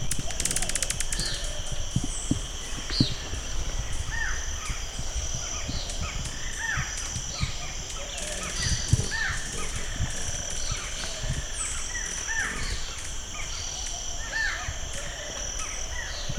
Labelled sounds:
Fork-tailed Woodnymph (Thalurania furcata)
- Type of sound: flight call
- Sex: male
- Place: Silves, Amazonas, Brazil
- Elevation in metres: 40
- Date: 2017-02-24 08:00